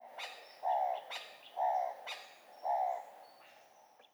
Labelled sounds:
Hartlaub's Turaco (Tauraco hartlaubi)
- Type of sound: song
- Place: Ol Donyo Sabuk National Park, Machakos, Kenya
- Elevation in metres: 2000
- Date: 2019-06-02 12:00
- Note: Incomplete recording, only last few notes of a short song burst